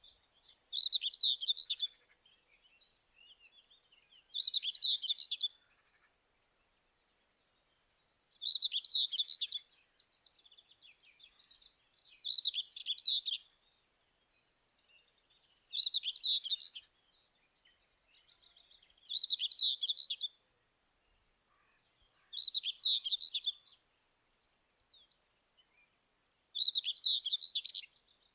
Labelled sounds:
Common Whitethroat (Curruca communis)
- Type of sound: song
- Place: Saint-Hilaire-la-Treille, Haute-Vienne, Nouvelle-Aquitaine, France
- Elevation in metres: 340
- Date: 2019-05-10 06:54